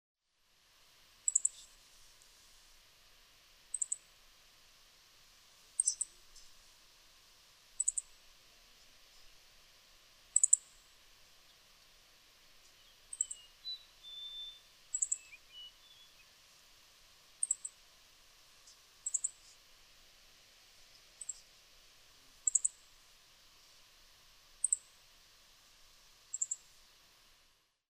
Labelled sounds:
Meadow Bunting (Emberiza cioides)
- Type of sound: call
- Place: Ile Alatau NP--Kaskelen Valley, Kazakhstan
- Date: 2023-05-17 09:00